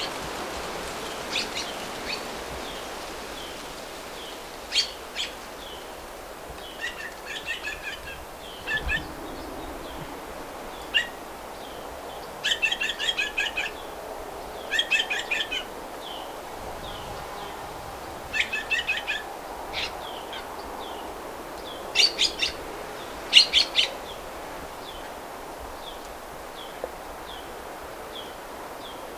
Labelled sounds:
Woodhouse's Scrub Jay (Aphelocoma woodhouseii)
- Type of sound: call